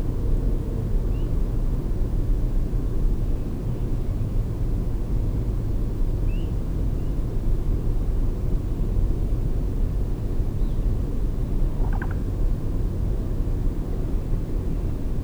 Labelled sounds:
Black-billed Cuckoo (Coccyzus erythropthalmus)
- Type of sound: nocturnal flight call
- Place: Elkins Park, PA, United States
- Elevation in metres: 60
- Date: 2013-05-21 02:51